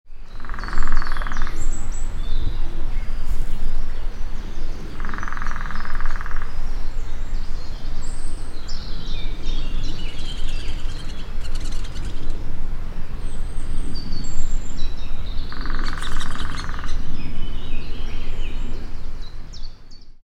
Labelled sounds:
Lesser Spotted Woodpecker (Dryobates minor)
- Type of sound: call, drumming
- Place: Margencel, Jouvernex (Haute-Savoie), France
- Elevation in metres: 460
- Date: 2013-04-13